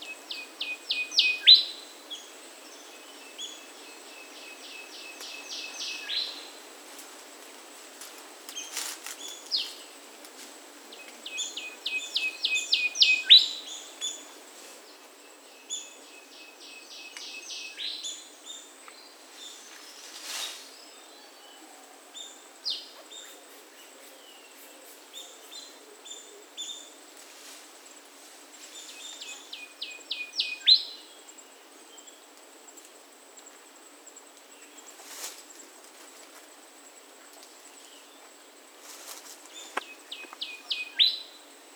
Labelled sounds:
Yellow-throated Whistler (Pachycephala macrorhyncha)
- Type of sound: song